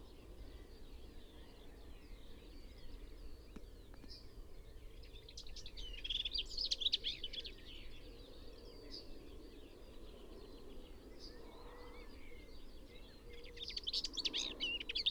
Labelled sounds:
Lesser Whitethroat (Curruca curruca)
- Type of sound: song